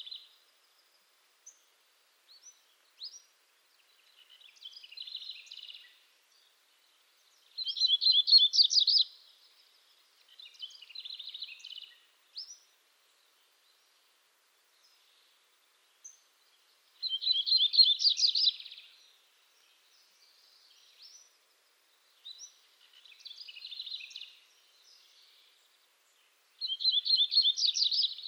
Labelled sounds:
Audubon's Warbler (Setophaga auduboni)
- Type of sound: song